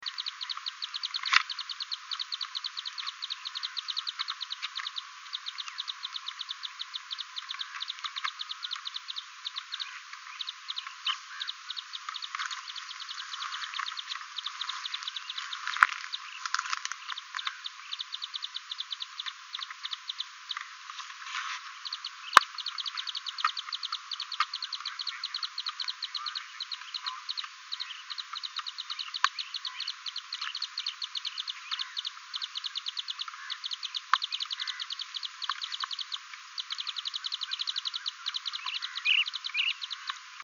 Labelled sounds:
Plain Prinia (Prinia inornata)
- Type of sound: call
- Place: Divar island(Divadi), North Goa, Goa, India
- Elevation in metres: 0
- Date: 2014-09-27 16:30
- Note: Was the recording modified significantly? No Habitat: Grassland